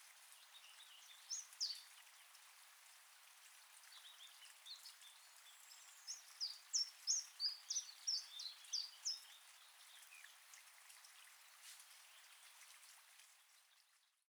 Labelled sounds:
Mountain Chiffchaff (Phylloscopus sindianus)
- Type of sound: subsong